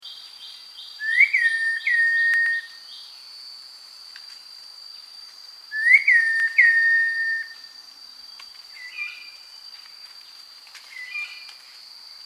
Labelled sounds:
Large Wren-Babbler (Turdinus macrodactylus)
- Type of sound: song
- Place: Ban Bang Thieo, Khao Nor Chuchi, Krabi, Thailand
- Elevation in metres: 80
- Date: 2002-04-11
- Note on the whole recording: Bird foraging in spiny palm in gully along Trail U